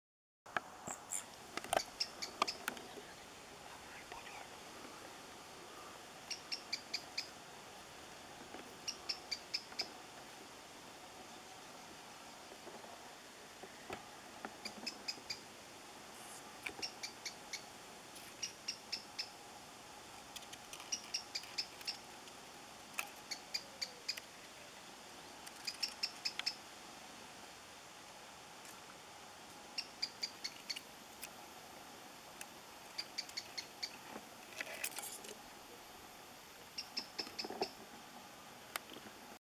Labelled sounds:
Scale-crested Pygmy Tyrant (Lophotriccus pileatus)
- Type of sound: song
- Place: Libano, Tolima, Colombia
- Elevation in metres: 1600
- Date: 2014-09-11 15:30
- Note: Two individuals, dissipating heat in a Colombian forest relict pine. 1650 masl, Central Andes, Colombia. Dos individuos, disipando calor en un relicto de bosque de pino colombiano. 1650 msnm, Andes Centrales, Colombia